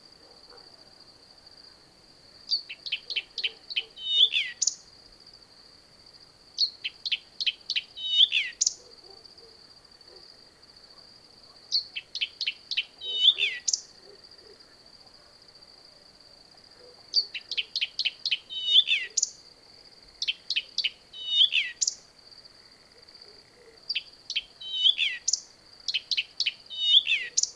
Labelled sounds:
Blyth's Reed Warbler (Acrocephalus dumetorum)
- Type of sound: song
- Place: Gmina Zabłudów (near Zacisze), białostocki, podlaskie, Poland
- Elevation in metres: 150
- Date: 2015-06-07 01:30